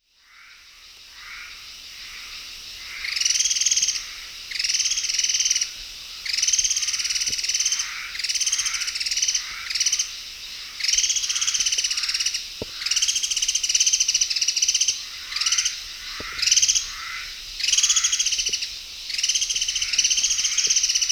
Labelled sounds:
Streaked Wren-Babbler (Gypsophila brevicaudata)
- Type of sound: alarm call
- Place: Pine Tree Trail, Fraser's Hill, Pahang, Malaysia
- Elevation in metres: 1300
- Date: 2022-08-23 12:30